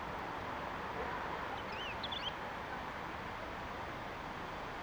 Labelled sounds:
Woodlark (Lullula arborea)
- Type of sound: nocturnal flight call
- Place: Elorrio, Bizkaia., Spain
- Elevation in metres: 240
- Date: 2024-03-12 21:57